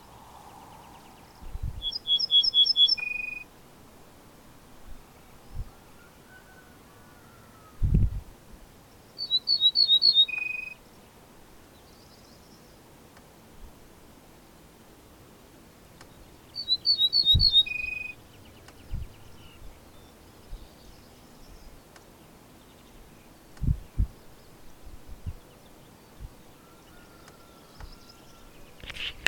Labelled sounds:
Ortolan Bunting (Emberiza hortulana)
- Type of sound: song